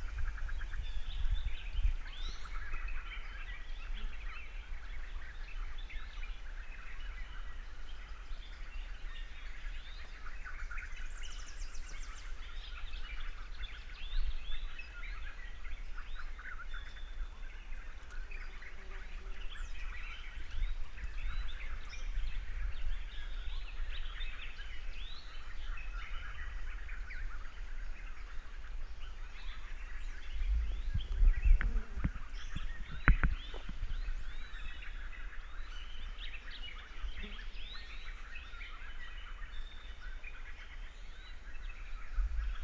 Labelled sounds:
Gabon Woodpecker (Dendropicos gabonensis)